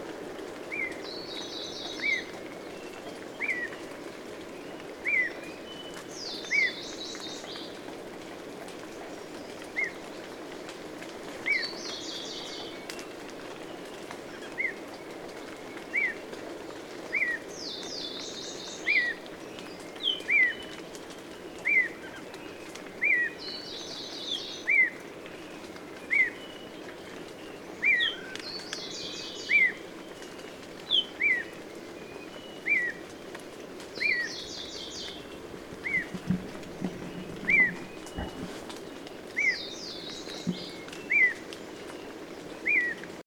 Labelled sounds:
Smoky Bush Tyrant (Myiotheretes fumigatus)
- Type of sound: dawn song